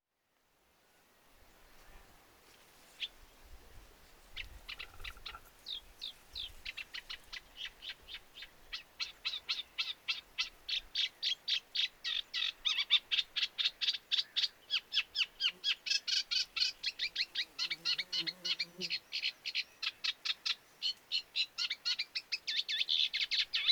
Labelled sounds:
Eurasian Reed Warbler (Acrocephalus scirpaceus)
- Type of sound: song
- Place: Marjal dels Moros (Sagunt), Valencia, Comunidad Valenciana, Spain
- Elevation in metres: 0
- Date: 2020-06-05 11:50
- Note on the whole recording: Ave cantando desde un carrizal, en el margen de una acequia. Sin editar